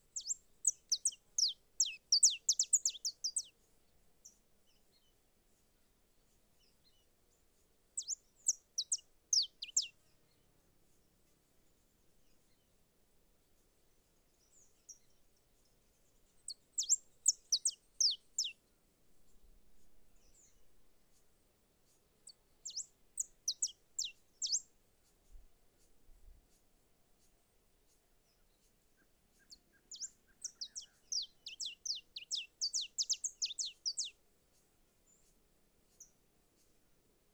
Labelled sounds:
Saffron Finch (Sicalis flaveola)
- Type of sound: song